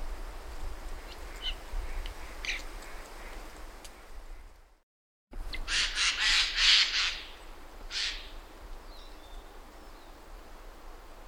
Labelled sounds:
Eurasian Jay (Garrulus glandarius)